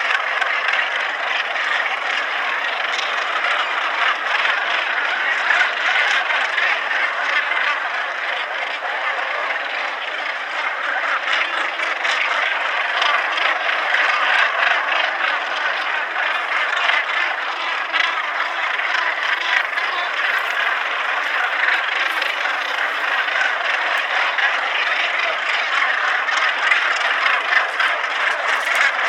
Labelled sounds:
Northern Gannet (Morus bassanus)
- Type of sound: call